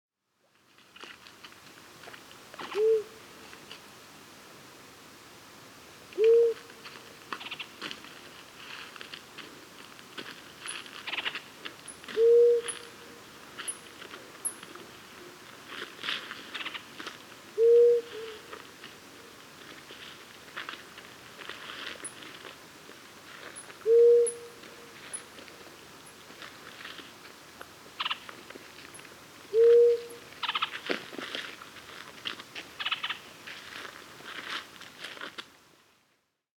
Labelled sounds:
Little Buttonquail (Turnix velox)
- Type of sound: song
- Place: Mount Wood Homestead area, Sturt NP, New South Wales, Australia
- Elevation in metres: 130
- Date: 2020-08-28 23:30